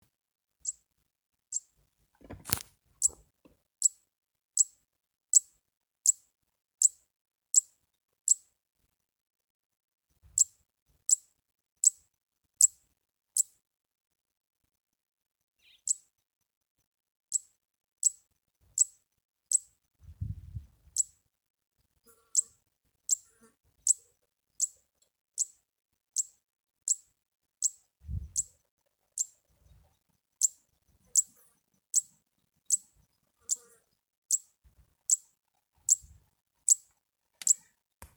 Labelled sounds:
Zitting Cisticola (Cisticola juncidis)
- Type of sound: call
- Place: S274, Weiveld area, Northern Free State, Free State, South Africa
- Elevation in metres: 1500
- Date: 2019-03-06 17:15
- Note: Bird sitting on farm fence. Bird photographed. Recorded with Nokia 2 cellphone